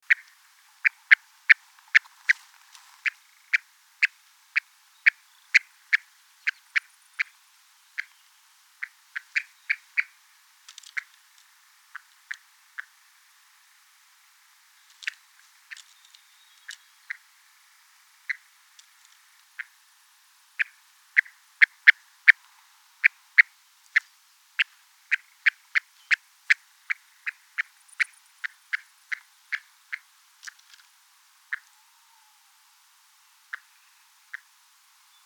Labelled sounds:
European Nightjar (Caprimulgus europaeus)
- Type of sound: alarm call
- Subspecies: europaeus
- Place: Forêt de Fontainebleau (near Fontainebleau), Seine-et-Marne, Île-de-France, France
- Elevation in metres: 130
- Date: 2007-07-07 22:30
- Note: In flight close to me. An adult